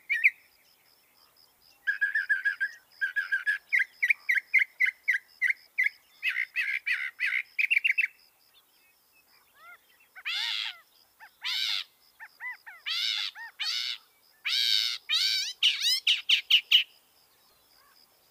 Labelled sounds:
Northern Mockingbird (Mimus polyglottos)
- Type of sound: song